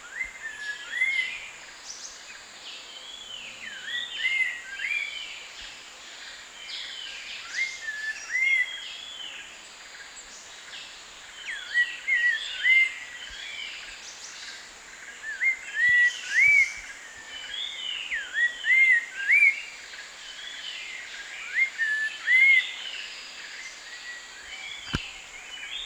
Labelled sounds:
Abbott's Babbler (Malacocincla abbotti)
- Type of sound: song